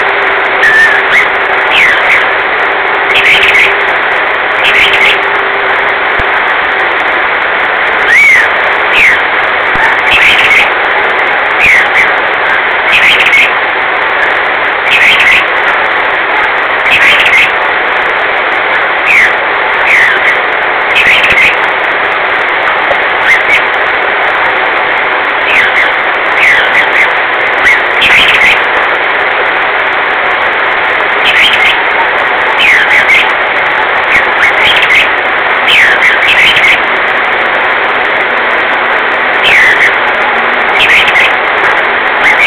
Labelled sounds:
Large Elaenia (Elaenia spectabilis)
- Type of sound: song